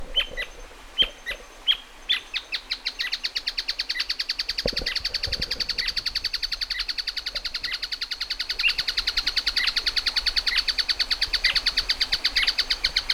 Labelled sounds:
Brasilia Tapaculo (Scytalopus novacapitalis)
- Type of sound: alarm call, song
- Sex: female, male
- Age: adult
- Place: Fazenda Água Limpa, Brasilia, Distrito Federal, Brazil
- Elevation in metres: 1100
- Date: 2019-12-29 13:30